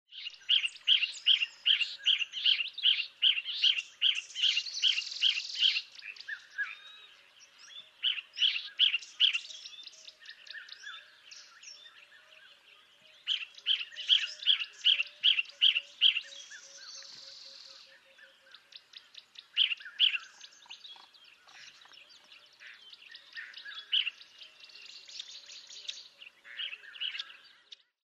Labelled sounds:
Yellow-breasted Apalis (Apalis flavida)
- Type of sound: song
- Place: Mkhuze Game Reserve, Kwazulu-Natal, South Africa
- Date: 2014-11-04 07:00